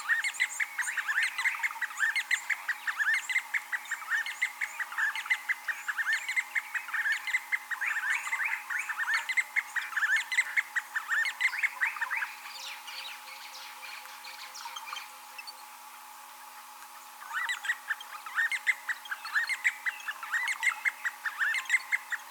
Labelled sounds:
D'Arnaud's Barbet (Trachyphonus darnaudii)
- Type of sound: song